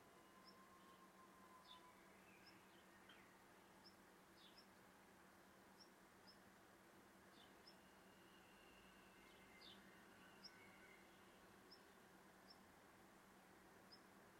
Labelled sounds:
Black Redstart (Phoenicurus ochruros)